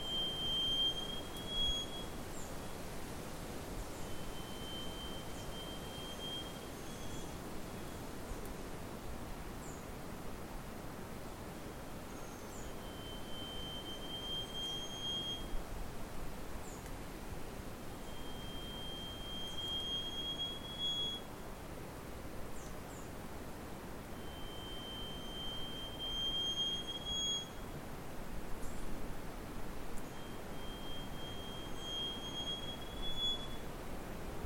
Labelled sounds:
Black-and-gold Cotinga (Lipaugus ater)
- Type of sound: song